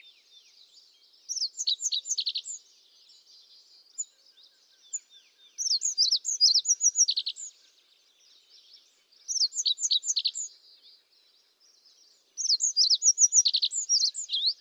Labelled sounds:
Olive-backed Pipit (Anthus hodgsoni)